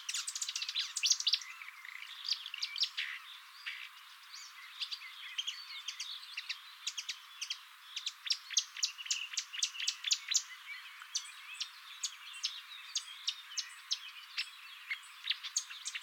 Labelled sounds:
Marsh Warbler (Acrocephalus palustris)
- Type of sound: song